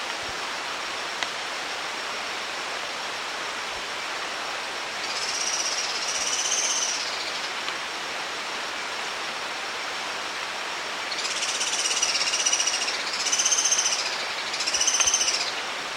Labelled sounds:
Moss-backed Tanager (Bangsia edwardsi)
- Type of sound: song